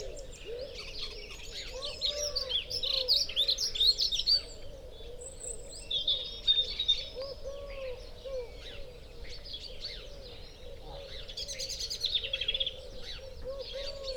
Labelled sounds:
Dunnock (Prunella modularis)